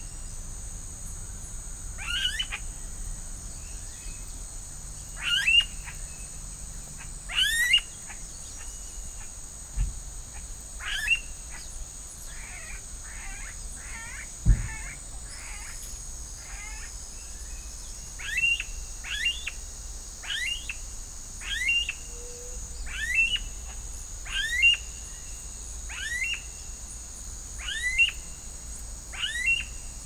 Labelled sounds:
Smooth-billed Ani (Crotophaga ani)
- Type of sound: song